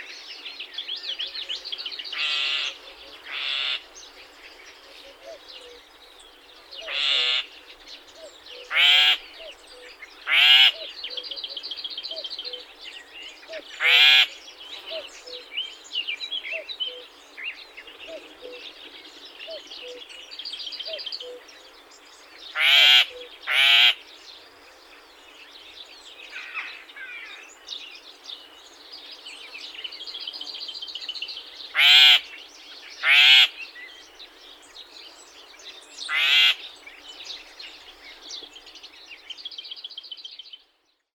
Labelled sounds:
Great Grey Shrike (Lanius excubitor)